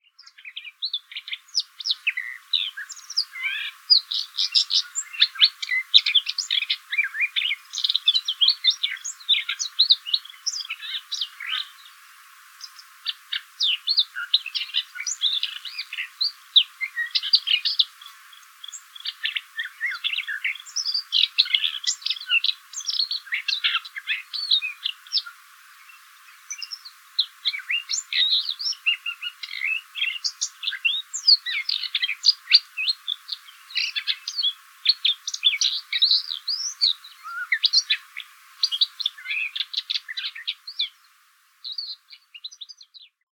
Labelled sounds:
Marsh Warbler (Acrocephalus palustris)
- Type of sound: Fly, song
- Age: adult
- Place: City of Matlosana (near Dominion Reefs), Southern DC, North West, South Africa
- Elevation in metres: 1500
- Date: 2021-01-23 08:00
- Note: Calling from tangled bushes next to road